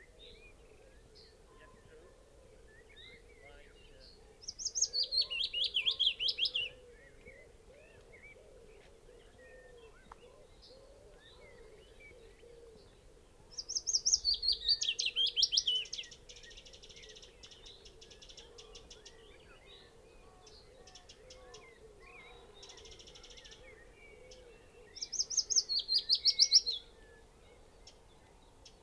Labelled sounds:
Willow Warbler (Phylloscopus trochilus)
- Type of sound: song